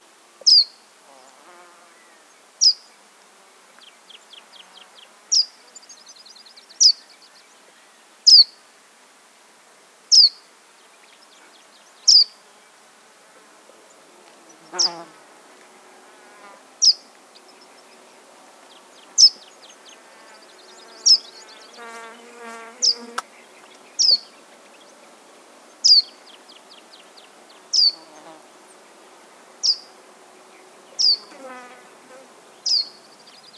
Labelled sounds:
Verdin (Auriparus flaviceps)
- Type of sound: call
- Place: Buenos Aires National Wildlife Refuge, Pima County, Arizona, United States
- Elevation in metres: 1100
- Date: 2015-05-27 08:30
- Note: Calling from the top of a mesquite in a large mesquite bosque. High pass filter and amplified